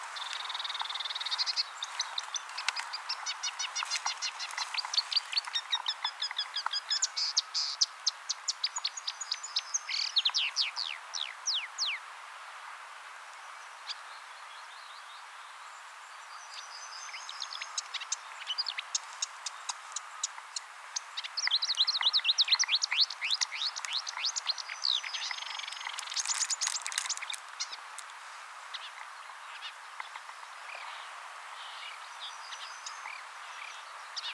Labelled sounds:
Marsh Warbler (Acrocephalus palustris)
- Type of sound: song
- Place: Gedser, Kroghage, Denmark
- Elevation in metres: 4
- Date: 2009-05-29 17:04
- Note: Walking towards the bird - a bit nosy wherefore filtering option 'high pass' used in Audacity